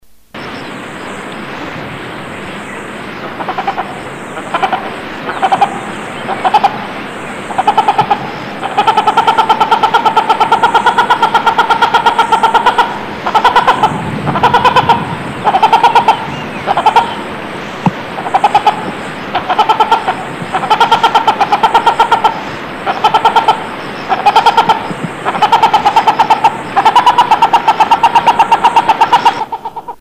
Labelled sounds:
Sumba Hornbill (Rhyticeros everetti)
- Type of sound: call
- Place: Luku Melolo, Sumba, Indonesia
- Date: 1998-11-03